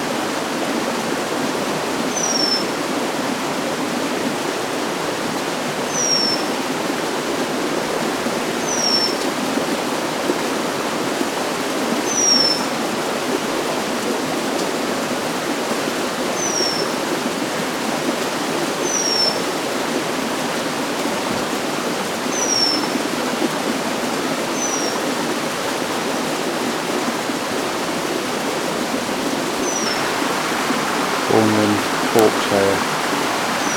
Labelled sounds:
Bornean Forktail (Enicurus borneensis)
- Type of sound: call